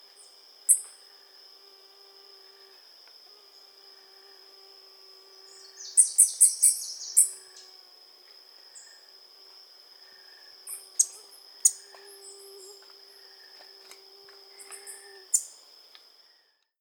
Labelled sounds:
Yellow-throated Bush Tanager (Chlorospingus flavigularis)
- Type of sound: call
- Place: RNA Arrierito Anqioqueño, Anorí, Antioquia, Colombia
- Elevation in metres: 1600
- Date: 2020-03-11 09:30